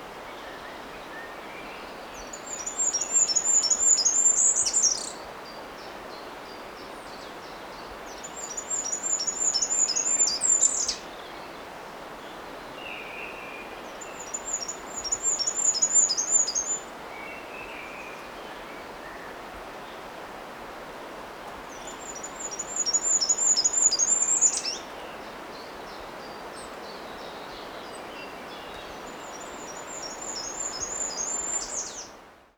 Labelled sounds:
Goldcrest (Regulus regulus)
- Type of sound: song